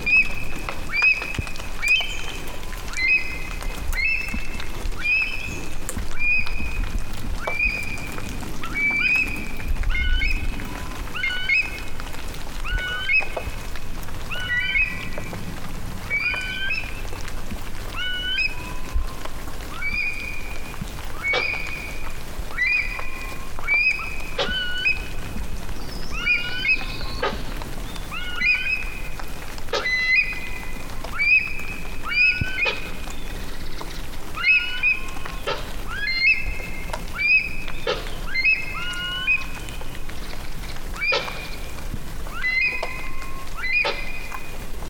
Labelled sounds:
Himalayan Monal (Lophophorus impejanus)
- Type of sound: call